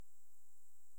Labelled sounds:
Dark Bush-cricket (Pholidoptera griseoaptera)
- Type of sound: calling song
- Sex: male
- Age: adult
- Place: Vaals, Vijlen, Groenenweg, Netherlands
- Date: 2017-09-17 06:30